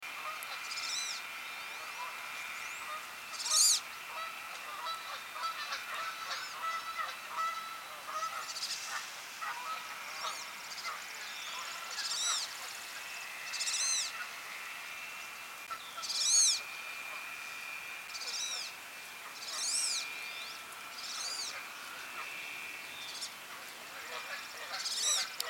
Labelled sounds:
Wood Duck (Aix sponsa)
- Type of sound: call
- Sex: male
- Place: Powderhorn Park, Minneapolis, Hennepin, Minnesota, United States
- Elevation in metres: 260
- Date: 2014-05-07 08:50
- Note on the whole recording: A male calling while perched on a branch about 15m above my head in a Cottonwood tree along a lake. At the end, the bird flies off to a higher perch farther away. Significant high-pass filtering below 3kHz for urban noise / construction sounds. Recorded with internal microphone of Olympus LS-10S